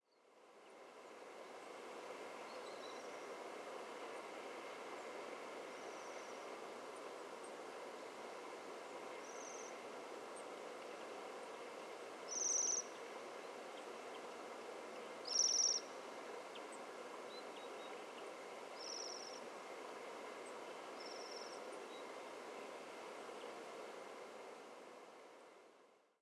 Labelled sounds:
Bohemian Waxwing (Bombycilla garrulus)
- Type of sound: flight call
- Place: Landsort, Nynäshamn Municipality, Stockholms län, Sweden
- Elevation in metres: 10
- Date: 2022-10-31 10:00